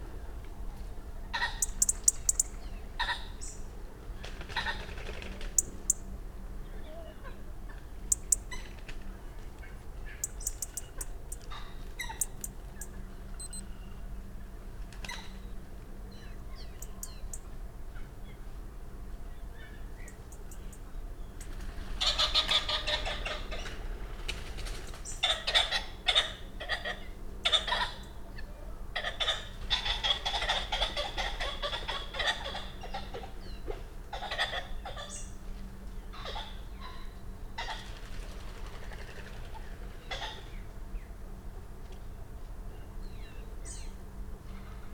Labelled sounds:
Common Pheasant (Phasianus colchicus)